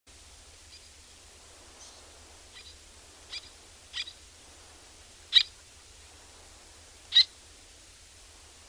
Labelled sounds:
Little Tern (Sternula albifrons)
- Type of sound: flight call
- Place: salinas de bonanza, sanlúcar de barrameda, cádiz, andalucía, Spain
- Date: 2016-08-07
- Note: Grabación realizada por audiotrampeo en un cristalizador de salina